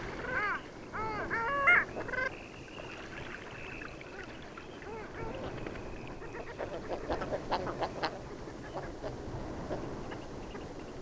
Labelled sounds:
King Eider (Somateria spectabilis)
- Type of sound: call